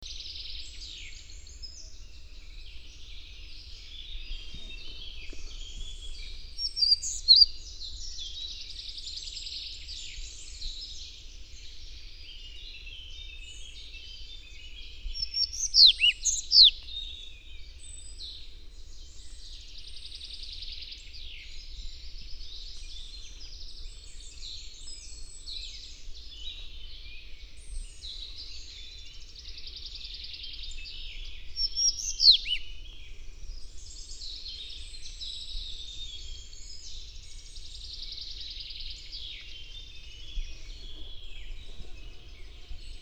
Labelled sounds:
European Pied Flycatcher (Ficedula hypoleuca)
- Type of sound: song
- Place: Bielaviežskaja Pušča (near Budy), Hajnówka County, Podlaskie Voivodeship, Poland
- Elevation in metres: 180
- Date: 2007-05-30 09:30